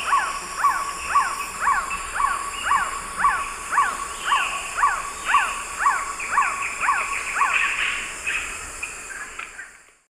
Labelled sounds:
Black-tailed Trogon (Trogon melanurus)
- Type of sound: song